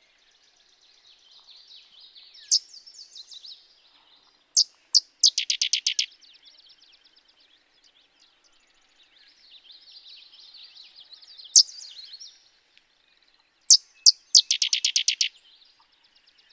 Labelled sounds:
Sedge Wren (Cistothorus stellaris)
- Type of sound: song